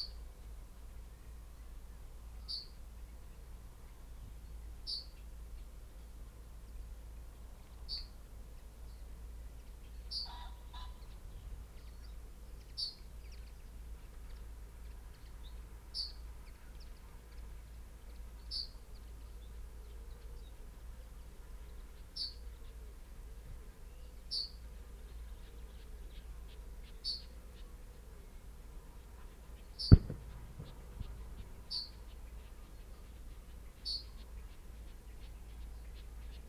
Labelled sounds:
Yellowhammer (Emberiza citrinella)
- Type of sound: call